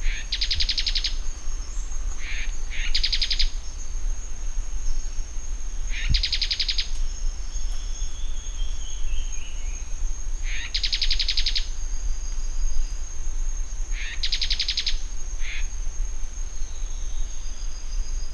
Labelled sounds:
Cinereous Antshrike (Thamnomanes caesius)
- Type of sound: call